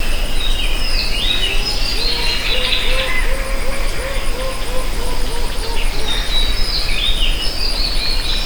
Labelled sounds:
Red-capped Coua (Coua ruficeps)
- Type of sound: call
- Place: Ampijoroa Station, Ankarafonsika NP, Mahajanga Prov., Madagascar
- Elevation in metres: 70
- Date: 2020-12-20 07:10